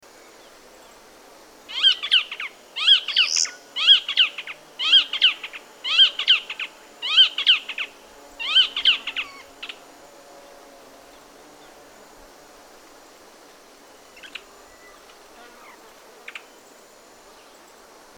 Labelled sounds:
Ultramarine Kingfisher (Todiramphus leucopygius)
- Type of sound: call
- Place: Mt Austen, Guadalcanal, Solomon Islands
- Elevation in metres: 300
- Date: 2015-09-20 08:05